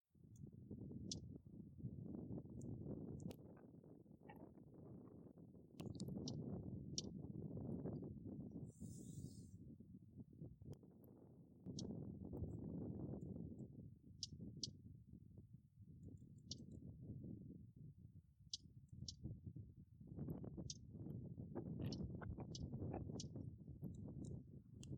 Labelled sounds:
Dusky Warbler (Phylloscopus fuscatus)
- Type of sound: call
- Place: Eccles-on-Sea, United Kingdom
- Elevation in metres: 0
- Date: 2021-11-07 09:00